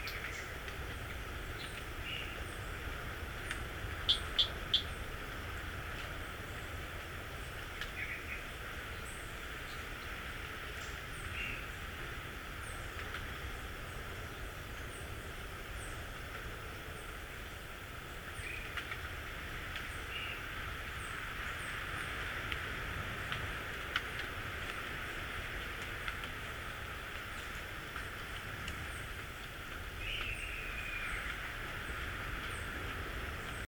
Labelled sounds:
Rufous-margined Antwren (Herpsilochmus rufimarginatus)
- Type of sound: song